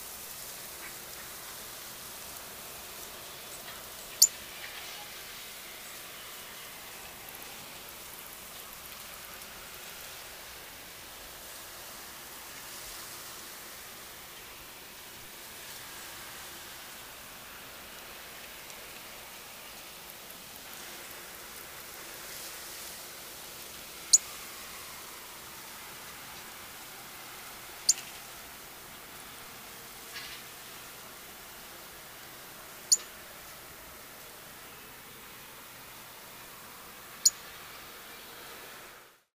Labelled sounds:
Pyrrhuloxia (Cardinalis sinuatus)
- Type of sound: call